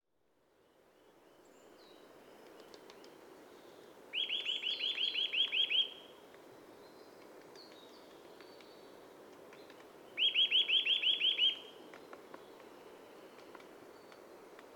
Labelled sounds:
Eurasian Nuthatch (Sitta europaea)
- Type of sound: song
- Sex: male
- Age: adult
- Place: Tyresta National Park, Sweden
- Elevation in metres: 70
- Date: 2022-04-15 07:00